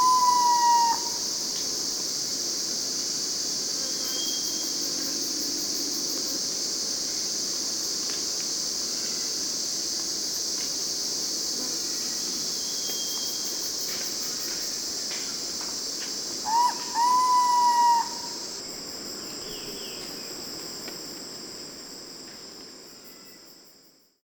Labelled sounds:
Ivory-breasted Pitta (Pitta maxima)
- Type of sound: song